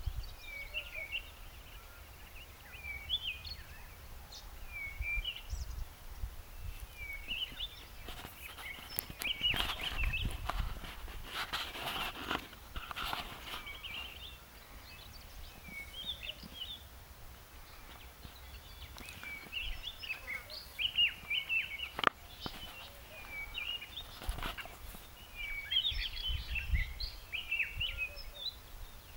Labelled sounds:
White-throated Robin-Chat (Cossypha humeralis)
- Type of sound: song